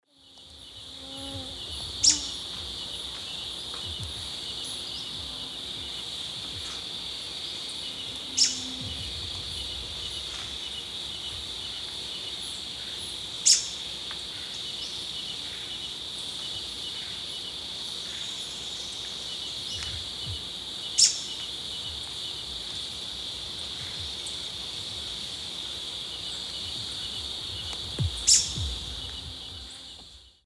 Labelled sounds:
Tawny-breasted Myiobius (Myiobius villosus)
- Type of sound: call, calls
- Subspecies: clarus
- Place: San Martín: Aguas Verdes, ca. 33 km NE of Florida, Peru
- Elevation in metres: 1680